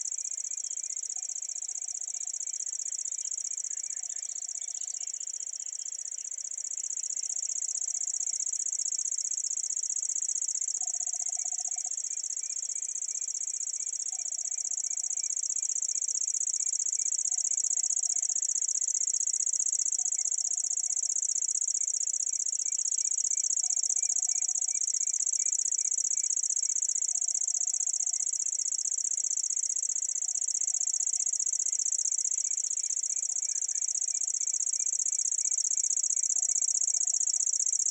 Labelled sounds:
Lanceolated Warbler (Locustella lanceolata)
- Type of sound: song